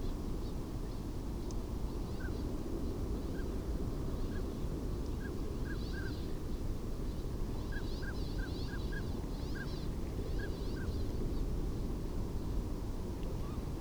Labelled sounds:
Northern Pintail (Anas acuta)
- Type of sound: call
- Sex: male
- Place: Tacumshin Lake (East End), County Wexford, Ireland
- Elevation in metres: 0
- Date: 2023-01-28 01:00